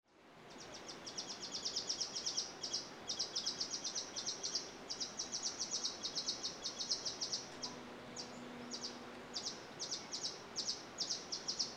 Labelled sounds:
Beautiful Nuthatch (Sitta formosa)
- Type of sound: call
- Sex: female, male
- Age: adult
- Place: Medog, Tibet/ Xi-Zang, China
- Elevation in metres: 1600
- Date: 2023-11-08 7:30
- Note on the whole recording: 墨脱巴日村,东侧山,西侧云海,南侧公路,北侧瀑布。MixPre6录音机,Schoeps DMS话筒。清晨,无风,10度。鸟浪经过,小群丽䴓、太阳鸟、大山雀、栗腹䴓等,十分钟后鸟浪离开。